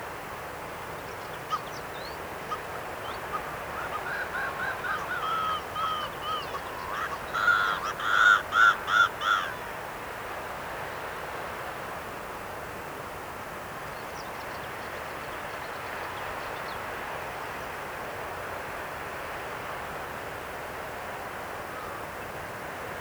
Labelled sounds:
Slender-billed Gull (Chroicocephalus genei)
- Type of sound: call, song
- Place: Arrondissement d'Arles (near Arles), Bouches-du-Rhone, Provence-Alpes-Côte d'Azur, France
- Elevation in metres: 0
- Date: 2022-04-06 06:00